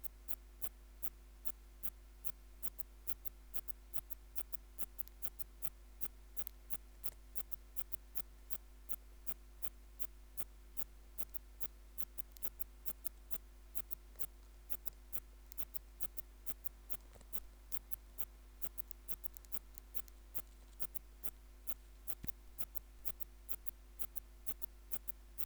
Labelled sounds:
Sickle-bearing Bush-cricket (Phaneroptera falcata)